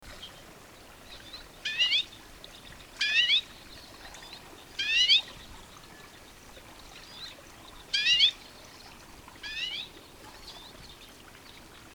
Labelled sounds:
Arctic Redpoll (Acanthis hornemanni)
- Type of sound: call
- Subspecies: exilipes
- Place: Safety Sound, Nome Census Area, Alaska, United States
- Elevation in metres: 0
- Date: 2013-05-24 12:45
- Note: group #3. Natural vocalizations; calls from one of a group of 10 or so birds, somewhat separated from the rest of the group and perched in a small willow. Visually confirmed as Hoary